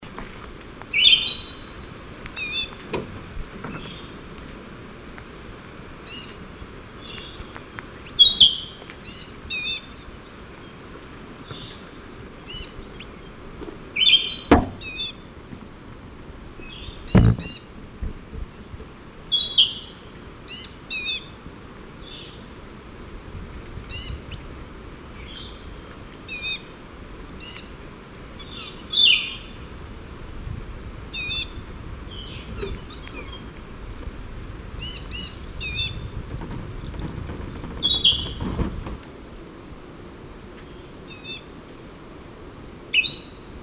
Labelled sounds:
Andean Solitaire (Myadestes ralloides)
- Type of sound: song
- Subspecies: venezuelensis
- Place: Napo: Cord. de los Guacamayos (1700-1800 m), Ecuador
- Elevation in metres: 1900
- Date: 1991-12-17